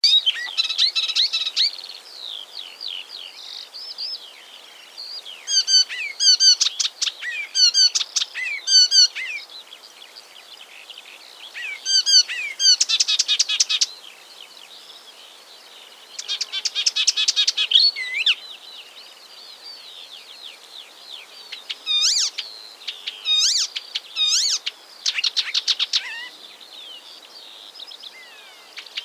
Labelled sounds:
Icterine Warbler (Hippolais icterina)
- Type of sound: song
- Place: D, Brandenburg, Ostpriegnitz, Feldflur E Kuhhorst, Germany
- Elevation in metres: 30
- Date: 2019-05-21 14:29
- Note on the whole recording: Gebüsch am Plattenweg